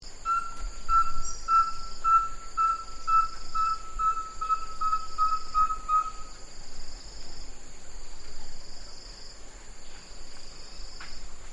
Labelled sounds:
Rusty-belted Tapaculo (Liosceles thoracicus)
- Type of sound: song
- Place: Manu Learning Center, Madre de Dios, Peru
- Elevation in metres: 500
- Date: 2011-07-10 10:15
- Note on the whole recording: Natural vocalization. Habitat is advanced secondary forest with a small stream crossing the trail - bird was low but on an embankment above the water